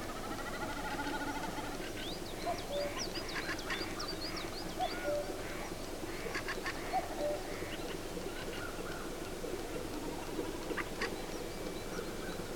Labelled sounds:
Common Snipe (Gallinago gallinago)